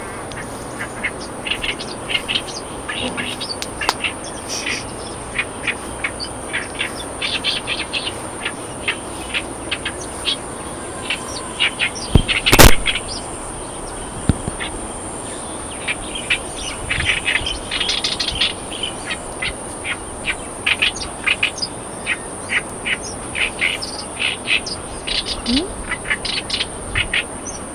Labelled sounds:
Oriental Reed Warbler (Acrocephalus orientalis)
- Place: Bishan-Ang Mo Kio Park (near Singapore), Singapore
- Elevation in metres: 10
- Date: 2021-03-13 11:30